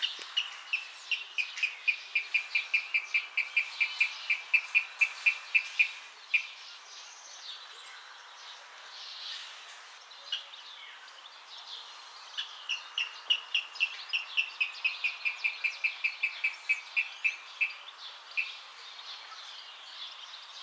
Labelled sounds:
Water Rail (Rallus aquaticus)
- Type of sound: call
- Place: Alt Empordà (near Castelló d'Empúries), Girona, Catalunya, Spain
- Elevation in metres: 0
- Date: 2023-04-01 11:30